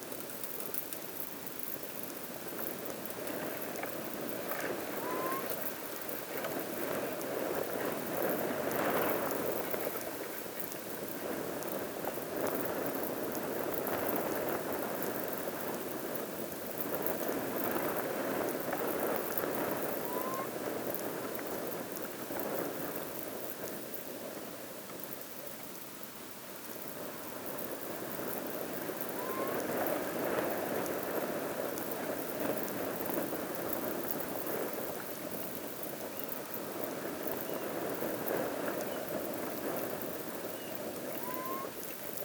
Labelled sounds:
Little Owl (Athene noctua)